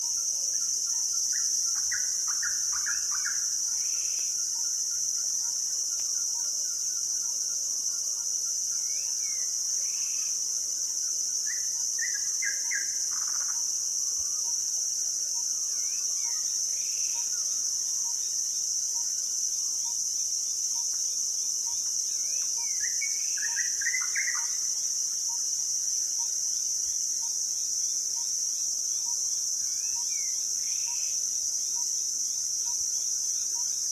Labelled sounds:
Western Nicator (Nicator chloris)
- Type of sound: song
- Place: PN des Iles Éhotilé, Sud-Comoé, Ivory Coast
- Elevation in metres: 20
- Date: 2017-12-02 09:00